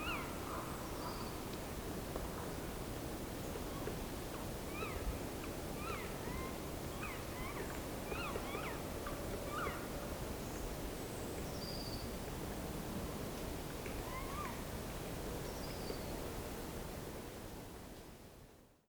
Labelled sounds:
Black Woodpecker (Dryocopus martius)